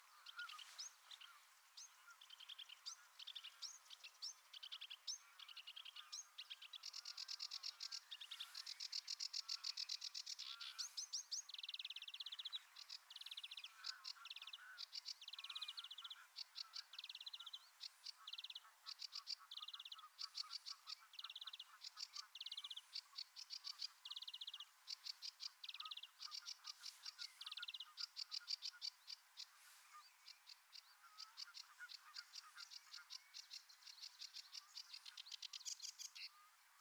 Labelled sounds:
Sedge Warbler (Acrocephalus schoenobaenus)
- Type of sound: song
- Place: Arrondissement Sint-Niklaas (near Kruibeke), East Flanders, Flanders, Belgium
- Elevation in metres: 0
- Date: 2024-04-13 19:30
- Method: in the hand